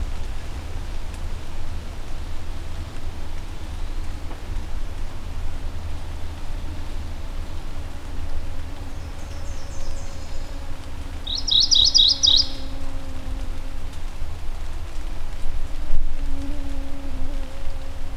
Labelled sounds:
Mourning Warbler (Geothlypis philadelphia)
- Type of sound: song